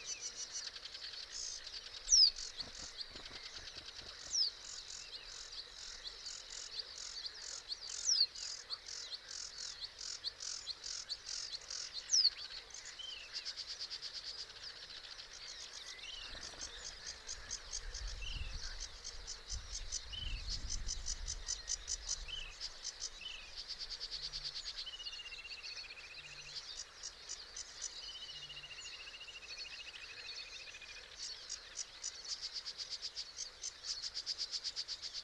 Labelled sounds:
Common Reed Bunting (Emberiza schoeniclus)
- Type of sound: call